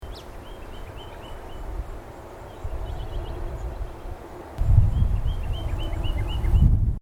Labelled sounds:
Northern Cardinal (Cardinalis cardinalis)
- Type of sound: song
- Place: Volcano, Hawaii County, Hawaii, United States
- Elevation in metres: 1200
- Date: 2016-07-01 17:00
- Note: Location was Tree Molds Road in Volcano National Park (north of highway). Ohia forest. Apapane (1 pair, plus one male) seen here, and Northern Cardinal. Calling from middle storey, warm windy conditions. Edited out voice over a call in between but frequency about right. [Again cannot match to any species in park checklist.] Now identified, 5 October, 2016. Recorded with Zoom H2N in .wav format, level normalizer applied; converted to mp3